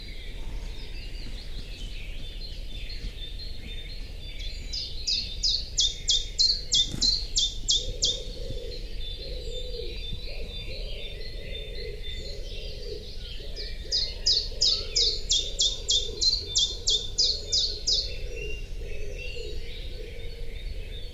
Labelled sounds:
Common Chiffchaff (Phylloscopus collybita)
- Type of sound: song
- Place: Trögden, Uppsala län, Sweden
- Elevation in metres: 10
- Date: 2020-05-12 04:35
- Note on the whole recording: Phylloscopus collybita abietinus?